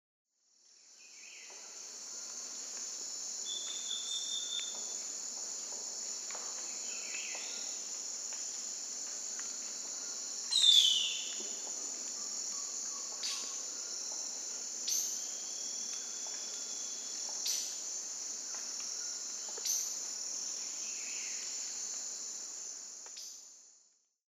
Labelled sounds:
Black-faced Hawk (Leucopternis melanops)
- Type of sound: song
- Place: Reserva Florestal Adolpho Ducke, Manaus, Amazonas, Brazil
- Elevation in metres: 80
- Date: 2014-07-21 08:00